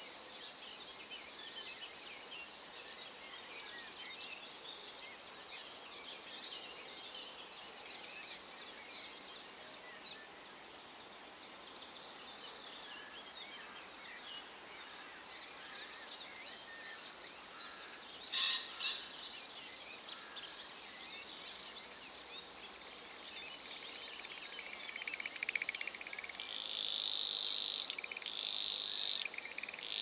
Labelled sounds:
Savi's Warbler (Locustella luscinioides)